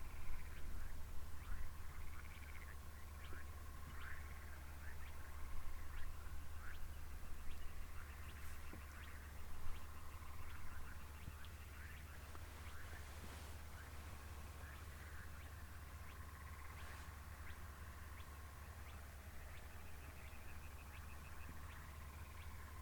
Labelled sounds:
Spotted Crake (Porzana porzana)
- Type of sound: song